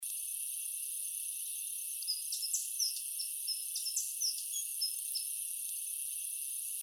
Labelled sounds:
Golden-tailed Sapphire (Chrysuronia oenone)
- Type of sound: call, song
- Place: Pava Negra Nature Reserve - Florencia, Caquetá., Colombia
- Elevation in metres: 1400
- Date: 2020-10-10 16:30